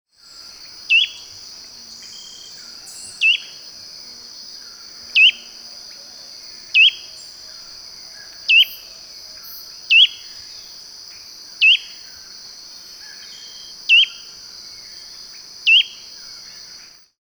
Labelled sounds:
Olive-chested Flycatcher (Myiophobus cryptoxanthus)
- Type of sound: Call
- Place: Wildsumaco, 5km NW Guagua Sumaco, Napo, Ecuador
- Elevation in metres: 1450
- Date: 2011-02-19 7:10
- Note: Recorded from roadside